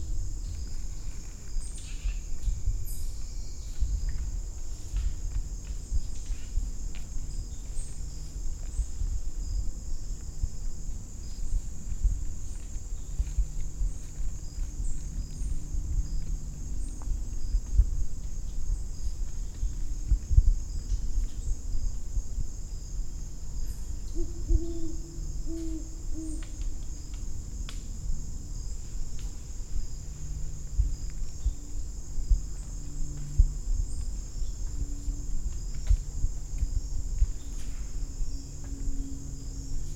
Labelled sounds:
Great Horned Owl (Bubo virginianus)
- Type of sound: call